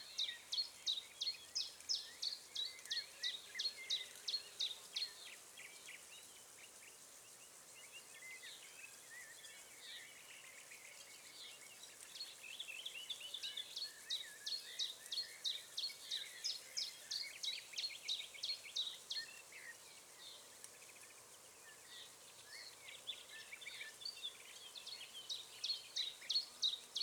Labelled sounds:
Common Chiffchaff (Phylloscopus collybita)
- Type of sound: song